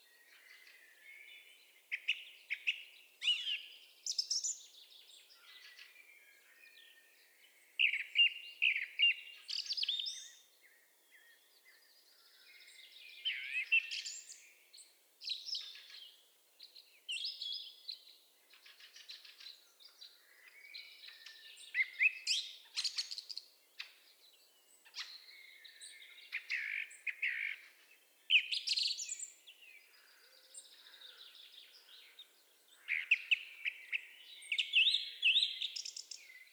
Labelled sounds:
Song Thrush (Turdus philomelos)
- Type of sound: song